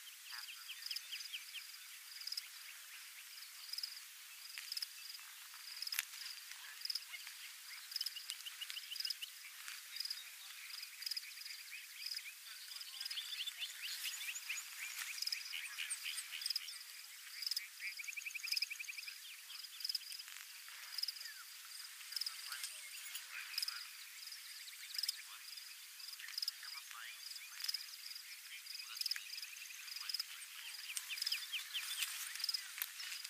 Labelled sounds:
Lark Bunting (Calamospiza melanocorys)
- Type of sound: song
- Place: Pawnee National Grassland, Colorado, United States
- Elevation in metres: 1500
- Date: 2015-07-09 14:00